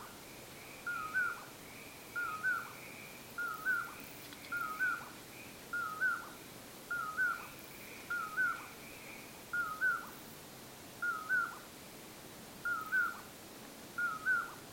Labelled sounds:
Common Poorwill (Phalaenoptilus nuttallii)
- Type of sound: song